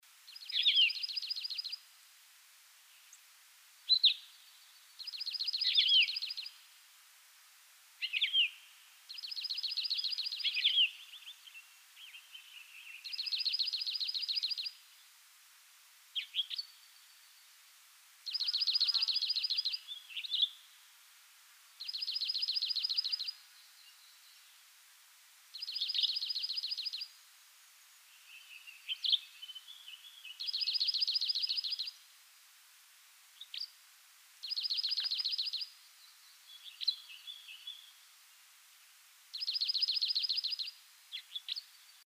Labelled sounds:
Dark-eyed Junco (Junco hyemalis)
- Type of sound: song
- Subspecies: caniceps
- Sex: male
- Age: adult, uncertain
- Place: Glacier Trail, Great Basin N.P., Nevada, United States
- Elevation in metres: 3100
- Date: 2018-06-08 08:06